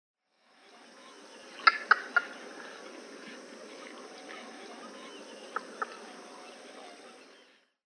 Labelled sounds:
Green Heron (Butorides virescens)
- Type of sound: call
- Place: Viera Wetlands, Florida, United States
- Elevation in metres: 10
- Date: 2013-08-25 08:03